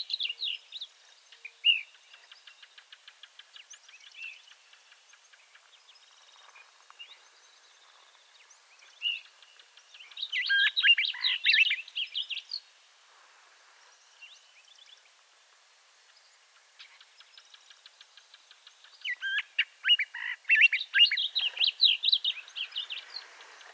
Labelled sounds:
Curve-billed Thrasher (Toxostoma curvirostre)